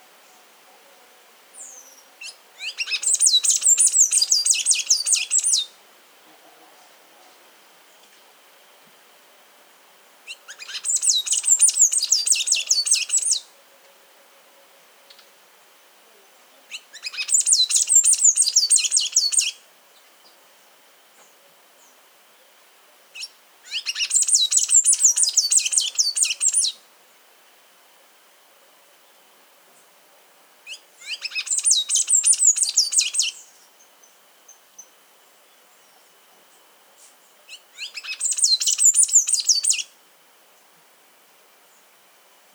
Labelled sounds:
Palm Tanager (Thraupis palmarum)
- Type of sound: song